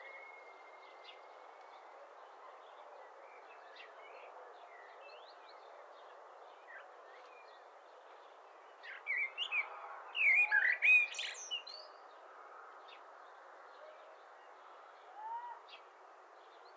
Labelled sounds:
Common Blackbird (Turdus merula)
- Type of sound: song